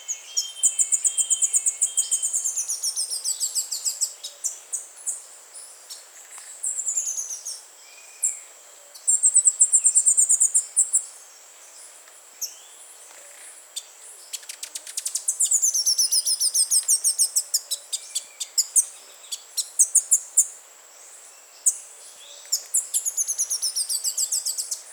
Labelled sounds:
Guira Tanager (Hemithraupis guira)
- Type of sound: song
- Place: Reserva Natural Palmarí, Rio Javarí, AM, Brazil
- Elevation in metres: 80
- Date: 2020-10-15 10:00